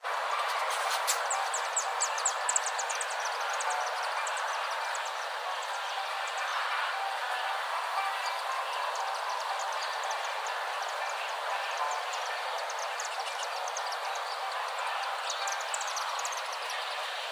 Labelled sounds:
Chimney Swift (Chaetura pelagica)
- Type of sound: call, flight call, song
- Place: Milford, Sussex County, Delaware, United States
- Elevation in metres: 10
- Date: 2016-06-09 19:30
- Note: Filtered. Several individuals flying overhead